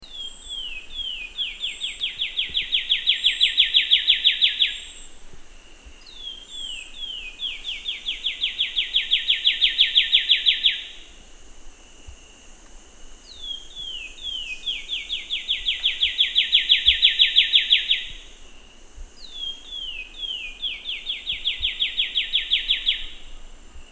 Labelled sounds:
Riverbank Warbler (Myiothlypis rivularis)
- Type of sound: song
- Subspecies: mesoleuca
- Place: Rebio do Gurupi, Brazil
- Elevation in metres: 80
- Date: 2018-06-23 08:00